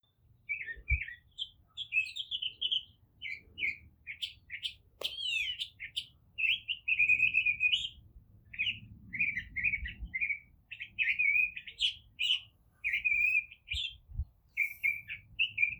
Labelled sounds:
Curve-billed Thrasher (Toxostoma curvirostre)
- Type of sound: song
- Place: Rio Rancho, Sandoval County, New Mexico, United States
- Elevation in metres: 1600
- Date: 2020-03-16 12:30